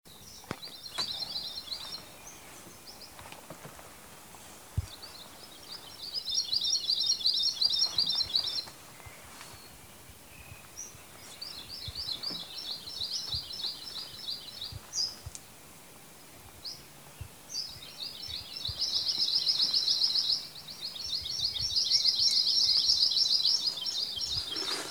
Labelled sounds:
Anianiau (Magumma parva)
- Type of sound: call, song
- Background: Iiwi (Drepanis coccinea)
- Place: Alaka'i Swamp trail, Kaua'i, Hawaii, United States
- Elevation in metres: 1220
- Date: 2007-03-21 10:50
- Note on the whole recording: Natural song (countersinging males), followed by calls at end. Unfortunate scuffling during recording created by tour group